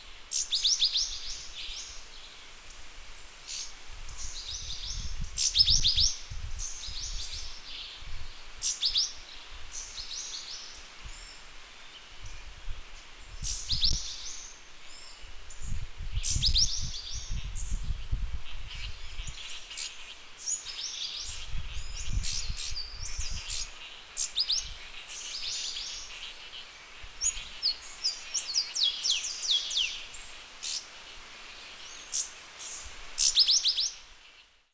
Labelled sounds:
Black-faced Grosbeak (Caryothraustes poliogaster)
- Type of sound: call